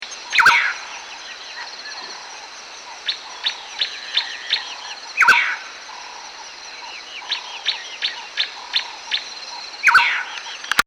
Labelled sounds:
Black-headed Gonolek (Laniarius erythrogaster)
- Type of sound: call
- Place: Mihingo Lodge, Lake Mburo NP, Uganda
- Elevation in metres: 1300
- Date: 2010-03-30 07:37